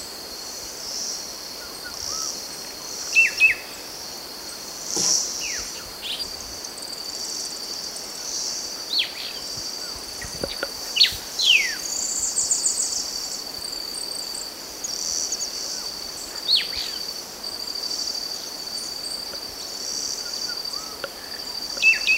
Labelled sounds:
Golden-winged Cacique (Cacicus chrysopterus)
- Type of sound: song